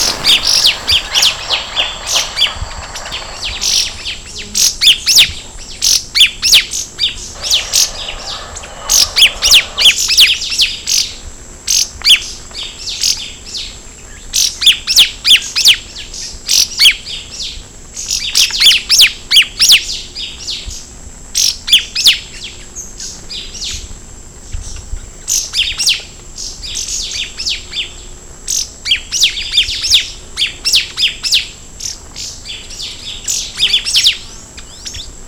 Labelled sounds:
Yellow-green Grosbeak (Caryothraustes canadensis)
- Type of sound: song
- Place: Manaus, Amazonas, Brazil
- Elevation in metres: 110
- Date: 2016-07-09 08:00